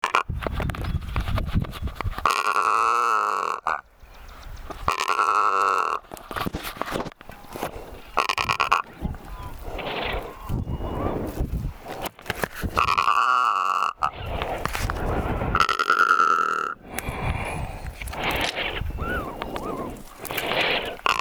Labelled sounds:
Secretarybird (Sagittarius serpentarius)
- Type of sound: begging call, call, hatchling or nestling
- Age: nestling
- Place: Praalhoek gravel rd, Jagersfontein rd, Bloemfontein, Free State, South Africa
- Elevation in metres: 1300
- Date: 2020-01-08 09:00
- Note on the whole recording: nestling 5 weeks age - in nest